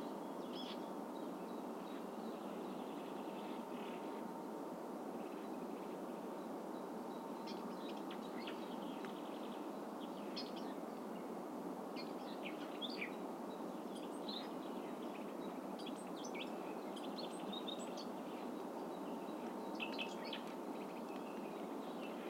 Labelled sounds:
Eurasian Blackcap (Sylvia atricapilla)
- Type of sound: song